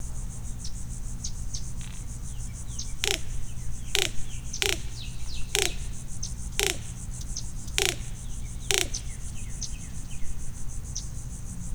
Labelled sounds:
Greater Roadrunner (Geococcyx californianus)
- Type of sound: Bill clatter
- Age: adult
- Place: Finisterra, Pima County, Arizona, United States
- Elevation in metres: 950
- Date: 2023-07-08 07:15
- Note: Trimmed and normalized. Sonation from the top of a mesquite tree - another was clattering in the distance